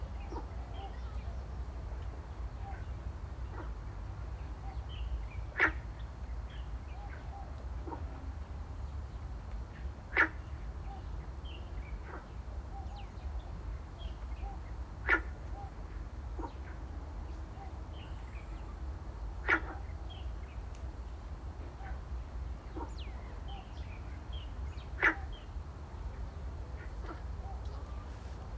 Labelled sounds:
Yellow Bittern (Ixobrychus sinensis)
- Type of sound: call
- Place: Bailuwan Wetland Park, Chengdu, Sichuan, China
- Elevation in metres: 480
- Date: 2022-06-01 17:46